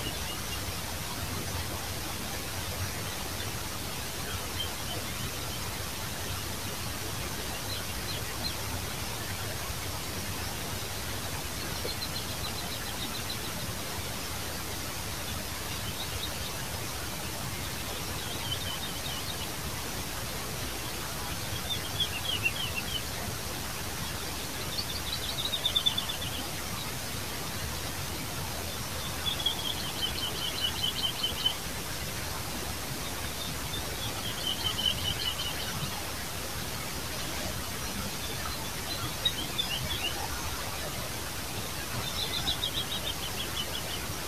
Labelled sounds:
Woodlark (Lullula arborea)
- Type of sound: song